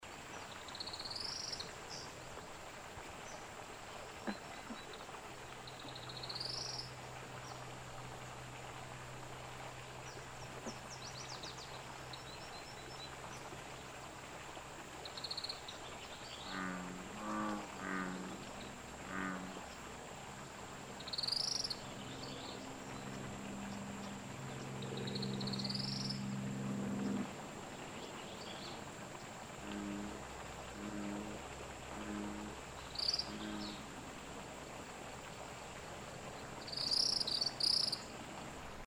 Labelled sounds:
Tropical Kingbird (Tyrannus melancholicus)
- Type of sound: call
- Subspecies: satrapa
- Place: San Bernardino National Wildlife Refuge, Cochise County, Arizona, United States
- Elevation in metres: 1100
- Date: 2011-07-06 06:20
- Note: loud water inflow